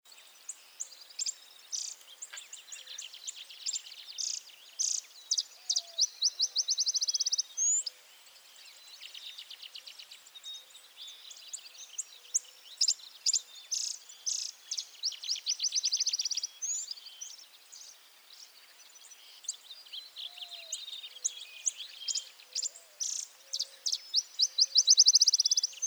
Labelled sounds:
Botteri's Sparrow (Peucaea botterii)
- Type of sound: song
- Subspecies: arizonae
- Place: Buenos Aires National Wildlife Refuge, Pima County, Arizona, United States
- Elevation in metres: 1000
- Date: 2010-08-11 05:32